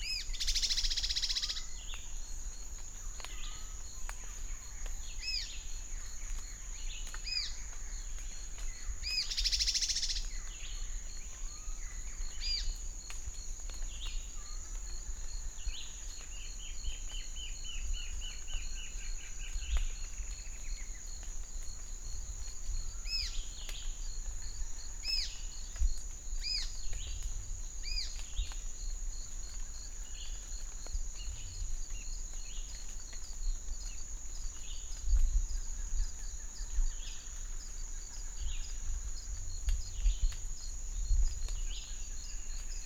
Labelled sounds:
White-flanked Antwren (Myrmotherula axillaris)